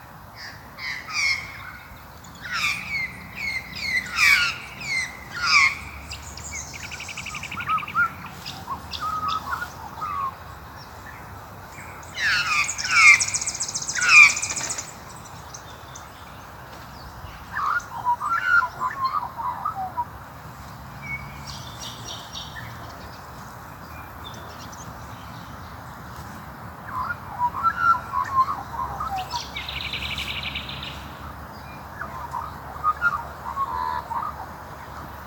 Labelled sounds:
Australian Magpie (Gymnorhina tibicen)
- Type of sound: call
- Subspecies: tibicen
- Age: adult
- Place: Aspley, Brisbane City, Queensland, Australia
- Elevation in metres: 30
- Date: 2020-07-29 13:16